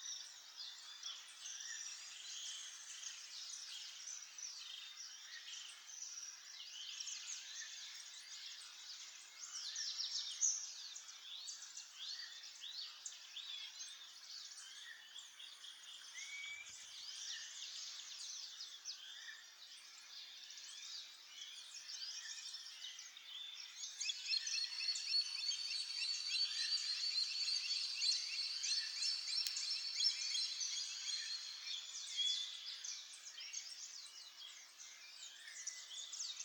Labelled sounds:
Common Black Hawk (Buteogallus anthracinus)
- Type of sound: song